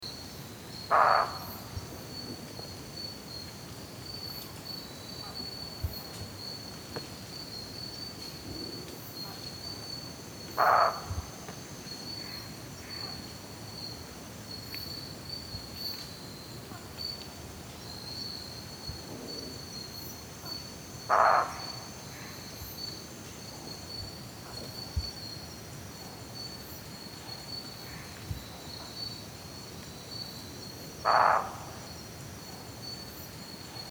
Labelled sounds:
Moluccan Scops Owl (Otus magicus)
- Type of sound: song
- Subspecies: albiventris
- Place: Kisol, Flores, Indonesia
- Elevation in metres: 160
- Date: 2012-08-13 05:40